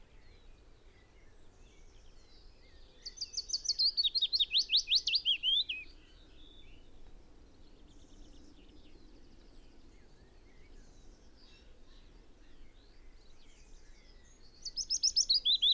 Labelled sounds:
Willow Warbler (Phylloscopus trochilus)
- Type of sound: song